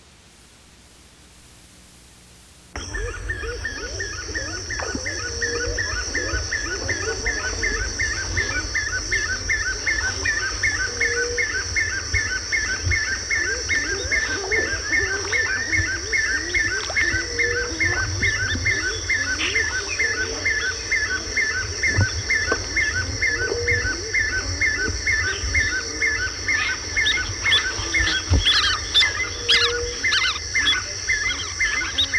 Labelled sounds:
Capped Heron (Pilherodius pileatus)
- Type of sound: call
- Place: Cocha Juarez, Manu National Park, Dpto. Madre de Dios, Peru
- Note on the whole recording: the low hoots